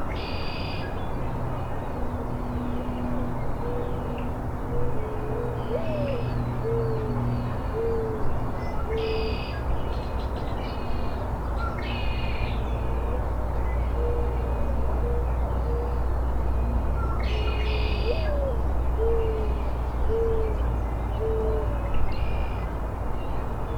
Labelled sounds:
Mourning Dove (Zenaida macroura)
- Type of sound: song